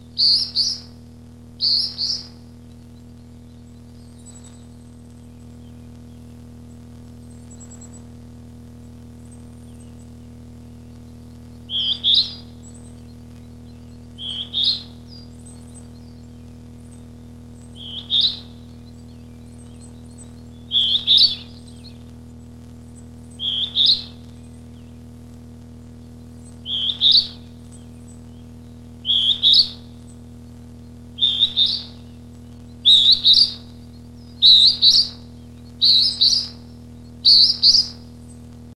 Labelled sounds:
Rufous Hawk-Cuckoo (Hierococcyx hyperythrus)
- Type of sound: song